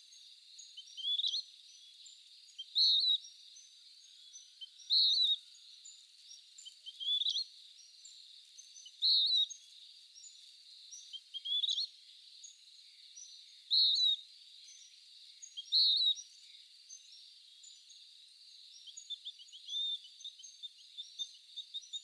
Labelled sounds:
Western Wood Pewee (Contopus sordidulus)
- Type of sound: dawn song